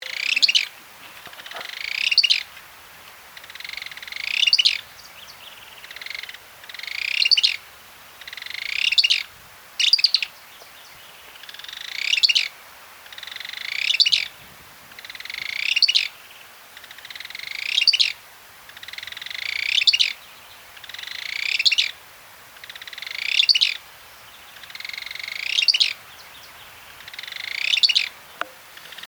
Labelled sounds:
Tawny-crowned Pygmy Tyrant (Euscarthmus meloryphus)
- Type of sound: song
- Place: Parque Estadual da Costa do Sol, Cabo Frio, Rio de Janeiro, Brazil
- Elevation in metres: 10
- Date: 2017-10-03 10:30
- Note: About 25ft away, in dense restinga shrubbery. Heard first and called in closer with playback